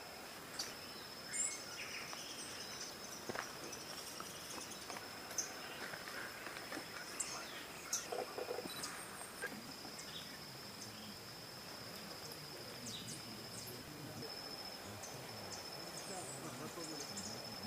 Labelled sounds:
Hooded Tanager (Nemosia pileata)
- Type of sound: call, song
- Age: adult
- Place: Parque Estadual da Serra Dourada, Mossâmedes, Goiás, Brazil
- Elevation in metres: 950
- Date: 2023-12-23 7:18
- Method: in the hand